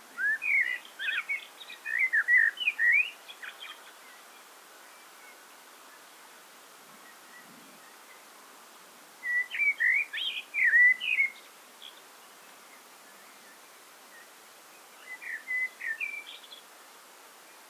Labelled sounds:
Common Blackbird (Turdus merula)
- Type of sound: song